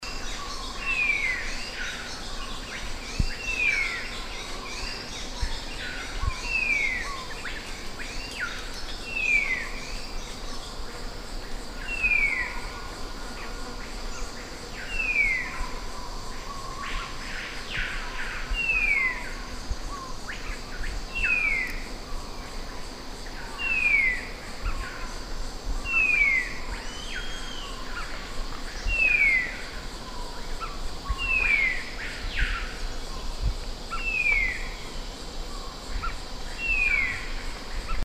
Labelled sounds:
Slaty-capped Shrike-Vireo (Vireolanius leucotis)
- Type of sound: song
- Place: Parauapebas, Para, Brazil
- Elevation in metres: 550
- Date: 2011-08-25 10:30